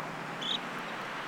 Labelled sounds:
Least Sandpiper (Calidris minutilla)
- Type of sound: call
- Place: Plymouth Beach, Plymouth, Plymouth County, Massachusetts, United States
- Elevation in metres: 0
- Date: 2010-07-21